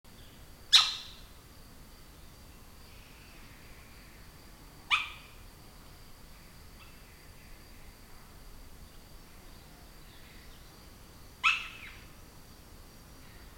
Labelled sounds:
Tooth-billed Bowerbird (Scenopoeetes dentirostris)
- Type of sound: song
- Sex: male
- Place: Paluma, Queensland, Australia
- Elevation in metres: 950
- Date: 2012-11-26 08:00
- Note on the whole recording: The recording has been filtered and amplified. The individual recorded is an adult male of unknown age in the rainforest at Paluma Range National Park